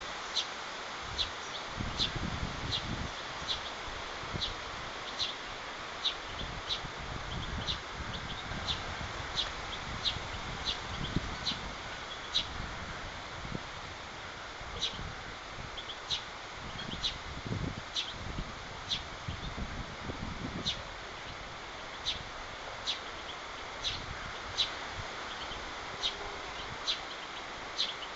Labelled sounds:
Eurasian Tree Sparrow (Passer montanus)
- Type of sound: call
- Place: Stemasy, Russian Federation
- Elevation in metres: 116
- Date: 2012-07-18
- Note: Flying chick begging food